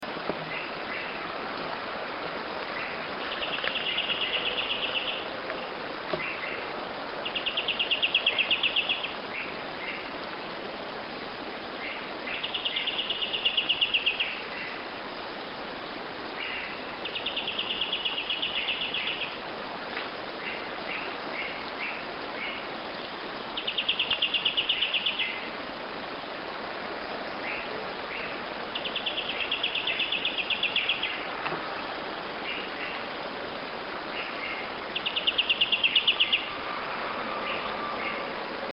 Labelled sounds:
Trilling Gnatwren (Ramphocaenus melanurus)
- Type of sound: song
- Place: Braço Paula Ramos, between Luiz Alves and Massaranduba, Santa Catarina, Brazil
- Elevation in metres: 300
- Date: 2007-09-04